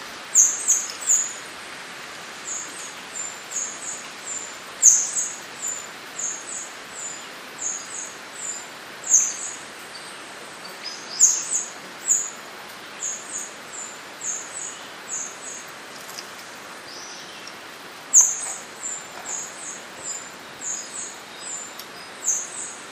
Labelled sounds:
White-chinned Sapphire (Chlorestes cyanus)
- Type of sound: song
- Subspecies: cyanus
- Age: adult
- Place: ESEC de Murici, Murici-AL, Alagoas, Brazil
- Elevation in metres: 600
- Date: 2022-01-12 13:16